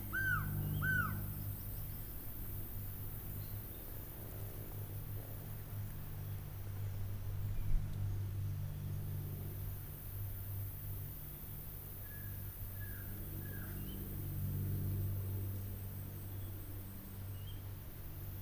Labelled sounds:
Black-throated Trogon (Trogon rufus)
- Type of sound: song